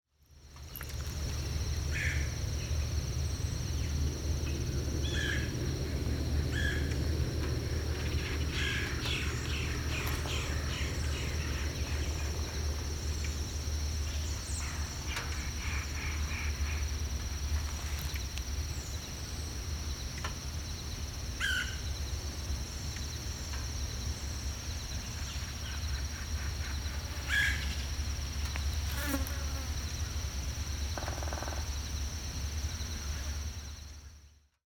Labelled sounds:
Red-headed Woodpecker (Melanerpes erythrocephalus)
- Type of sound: begging call, call, drumming
- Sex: female, male
- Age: adult, juvenile
- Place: SE 70 Rd, Barton County, Kansas, United States
- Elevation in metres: 550
- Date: 2019-08-28 8:00
- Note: natural vocalizations of 6 individuals including 4 recently fledged juveniles from dead snags